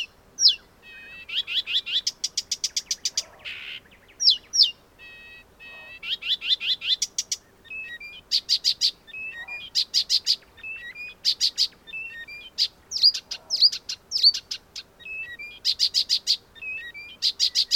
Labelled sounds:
Blyth's Reed Warbler (Acrocephalus dumetorum)
- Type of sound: song